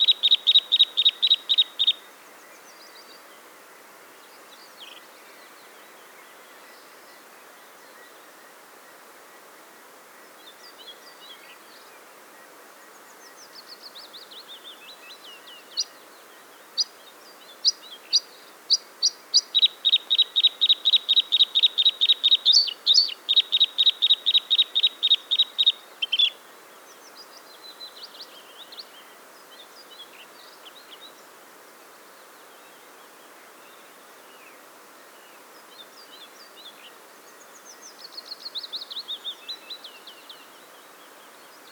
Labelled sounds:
Bluethroat (Luscinia svecica)
- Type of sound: song